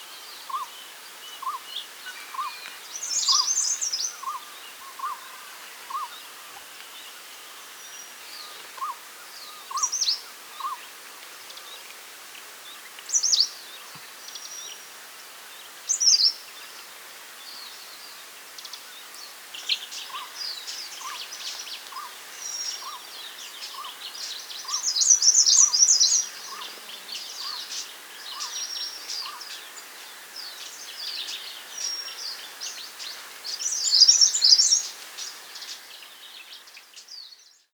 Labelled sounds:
Davison's Leaf Warbler (Phylloscopus intensior)